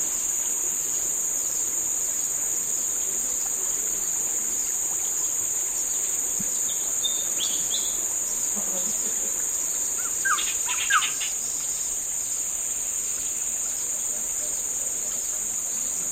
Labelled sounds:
Bold-striped Tit-Babbler (Mixornis bornensis)